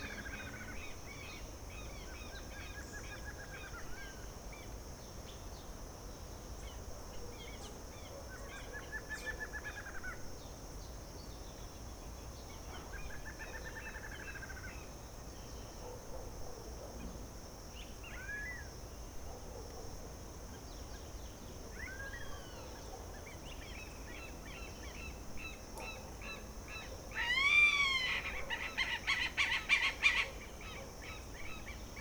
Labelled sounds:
White-tailed Hawk (Geranoaetus albicaudatus)
- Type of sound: call